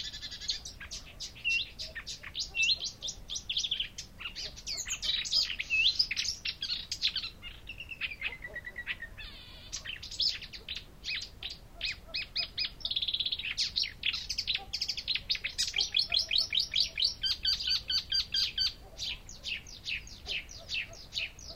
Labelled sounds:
Marsh Warbler (Acrocephalus palustris)
- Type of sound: song